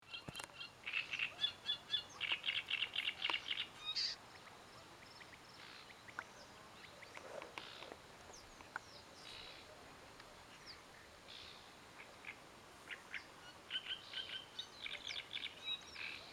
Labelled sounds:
Great Reed Warbler (Acrocephalus arundinaceus)
- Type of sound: song
- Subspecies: arundinaceus
- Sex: male
- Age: adult
- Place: Toky, Pidvolochys'kyi district, Ternopil's'ka oblast, Ukraine
- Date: 2021-06-27 21:33